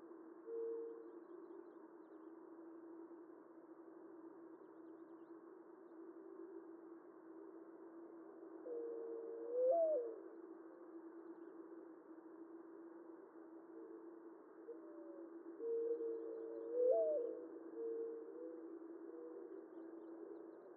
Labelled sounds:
Mourning Dove (Zenaida macroura)